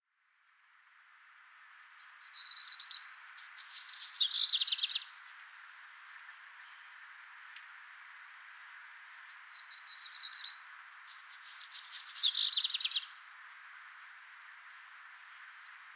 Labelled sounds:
Black Redstart (Phoenicurus ochruros)
- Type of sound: song
- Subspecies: gibraltariensis
- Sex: male
- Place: Vlissingen, Binnenhaven, Netherlands
- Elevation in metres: 0
- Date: 2020-04-02 09:20